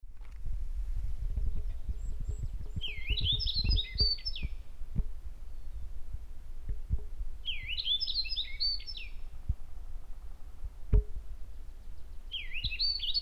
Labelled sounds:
Rustic Bunting (Emberiza rustica)
- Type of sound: song
- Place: Vattusundflon, Krokom, Jämtlands län, Sweden
- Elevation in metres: 320
- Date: 2017-05-23 05:15